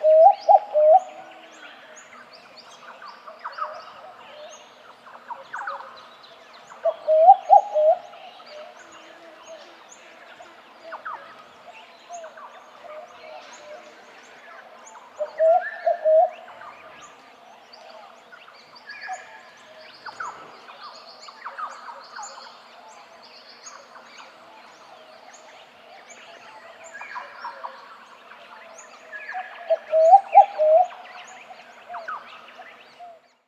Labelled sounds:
Bar-shouldered Dove (Geopelia humeralis)
- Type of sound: song